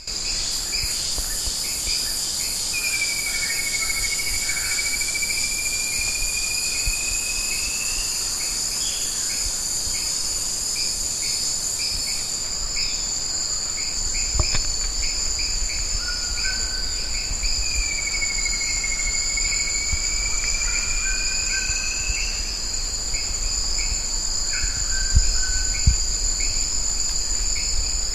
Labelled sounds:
Rufous-capped Antthrush (Formicarius colma)
- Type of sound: song
- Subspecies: colma
- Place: Tarumanzinho River, Manaus, Amazonas, Brazil
- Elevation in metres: 10
- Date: 2014-03-07 16:30
- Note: The call is quite different from the subspecie que occour in SE Brazil: Formicaius colma ruficeps